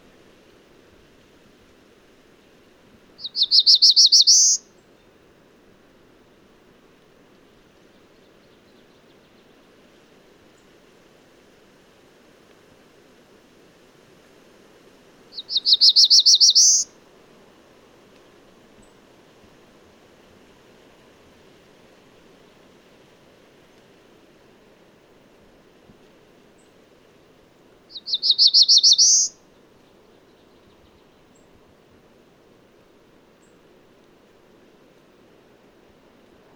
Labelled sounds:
Black-throated Blue Warbler (Setophaga caerulescens)
- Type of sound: song